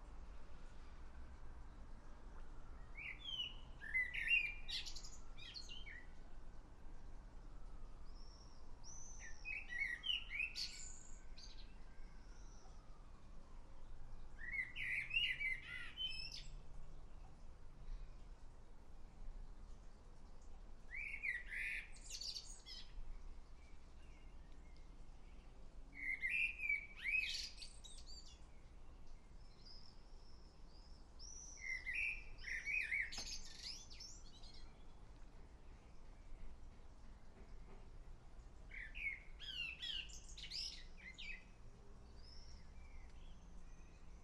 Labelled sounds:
Common Blackbird (Turdus merula)
- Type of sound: song